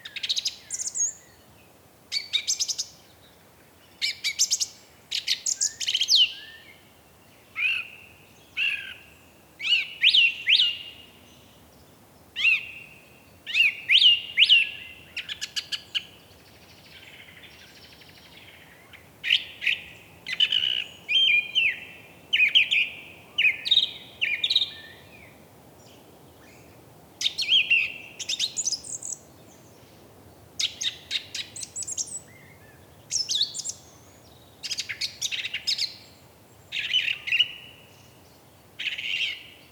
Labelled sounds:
Song Thrush (Turdus philomelos)
- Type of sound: song